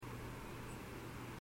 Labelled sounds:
Savannah Sparrow (Passerculus sandwichensis)
- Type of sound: flight call, nocturnal flight call
- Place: United States Caroline New York Nocturnal Flight Call Recording Station, United States
- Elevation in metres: 420
- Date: 2013-04-21 00:00
- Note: Nocturnal Flight call recording station. Mic turned on at midnight and off at 5 AM